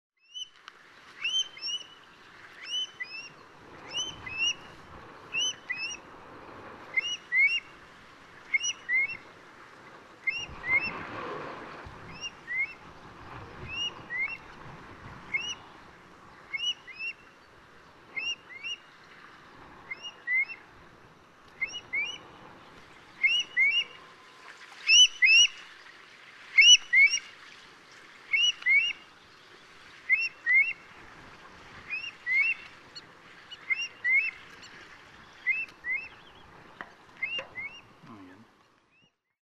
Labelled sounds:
Senegal Thick-knee (Burhinus senegalensis)
- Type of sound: call
- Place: Pirang, Kombo East, West Coast Region, Gambia
- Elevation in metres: 0
- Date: 2018-06-17 17:00